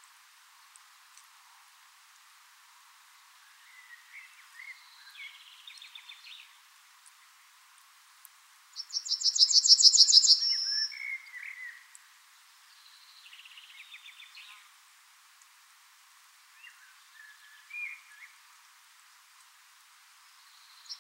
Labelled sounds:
Yellowhammer (Emberiza citrinella)
- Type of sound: song